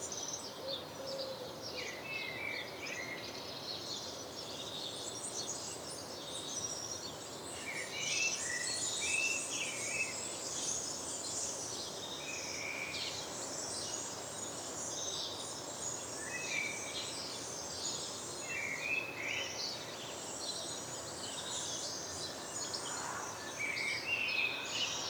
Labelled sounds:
European Serin (Serinus serinus)
- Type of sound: song